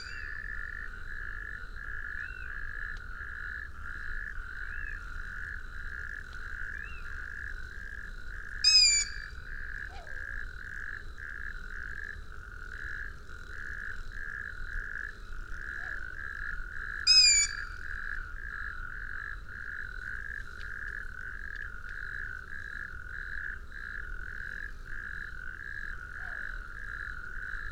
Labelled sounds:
Long-eared Owl (Asio otus)